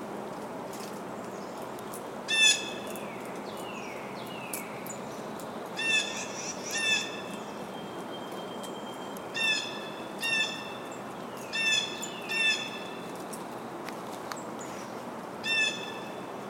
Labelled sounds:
Blue Jay (Cyanocitta cristata)
- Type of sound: song